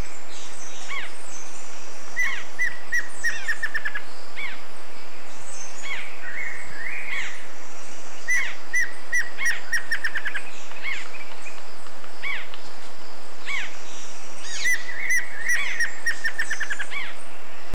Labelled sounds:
Plain Antvireo (Dysithamnus mentalis)